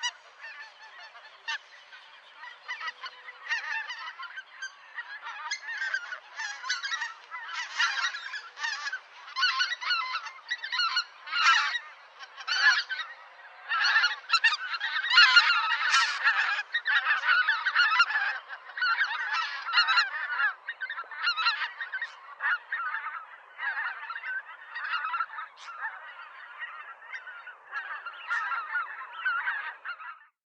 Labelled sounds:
Greater White-fronted Goose (Anser albifrons)
- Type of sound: call